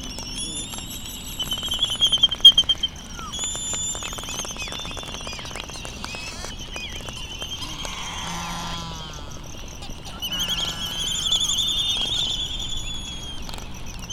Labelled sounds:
Laysan Albatross (Phoebastria immutabilis)